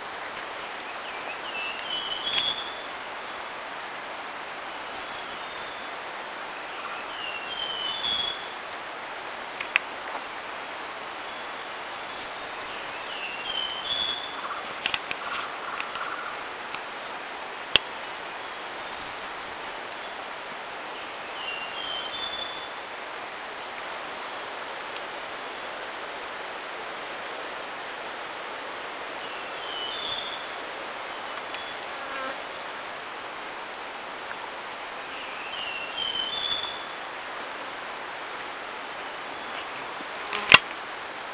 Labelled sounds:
Javan Fulvetta (Alcippe pyrrhoptera)
- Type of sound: song